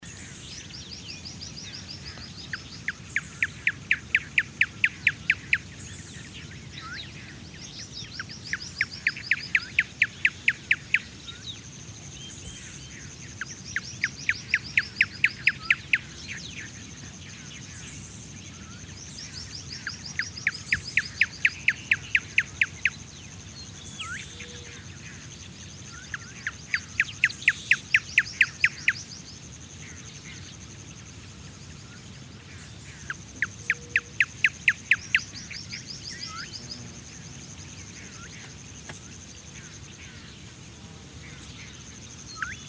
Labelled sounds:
Elegant Crescentchest (Melanopareia elegans)
- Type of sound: song
- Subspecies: elegans
- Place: Guayas: 3 km E Pacoa Beach, Ecuador
- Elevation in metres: 10
- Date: 2003-02-17 06:25